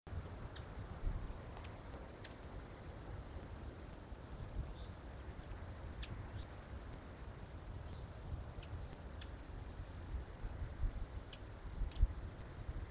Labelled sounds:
Radde's Warbler (Phylloscopus schwarzi)
- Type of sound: call
- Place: Comacchio (near Lido di Spina), Provincia di Ferrara, Emilia-Romagna, Italy
- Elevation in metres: 10
- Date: 2015-10-03 16:00